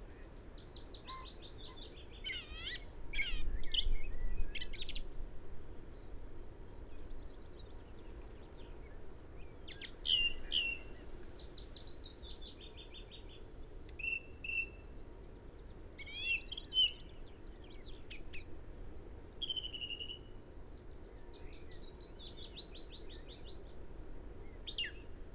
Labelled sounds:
Song Thrush (Turdus philomelos)
- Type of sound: song